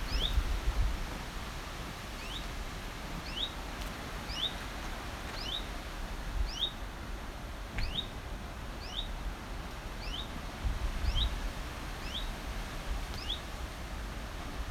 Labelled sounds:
Common Chiffchaff (Phylloscopus collybita)
- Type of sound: call
- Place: Kelynack Farm (near Saint Just), Cornwall, England, United Kingdom
- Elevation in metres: 100
- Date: 2023-07-10 09:00